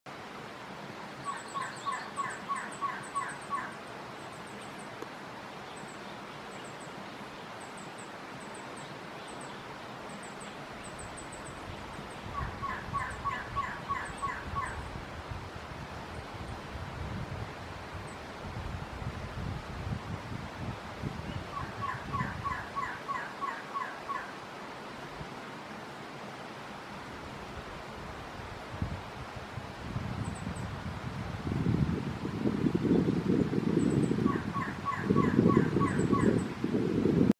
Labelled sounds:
Elegant Trogon (Trogon elegans)
- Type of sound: call
- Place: Ramsey Canyon, Arizona, United States
- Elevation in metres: 1800
- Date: 2015-05-11 08:30